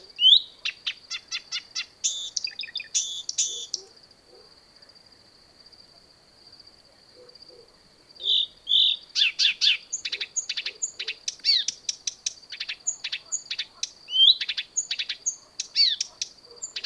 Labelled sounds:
Blyth's Reed Warbler (Acrocephalus dumetorum)
- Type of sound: song